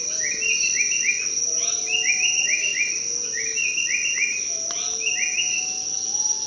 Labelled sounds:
Japanese Paradise Flycatcher (Terpsiphone atrocaudata)
- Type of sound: song
- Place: Orchid Island, Taiwan
- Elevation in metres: 60
- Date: 2020-04-21 07:00
- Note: Singal bird called from a patch of forest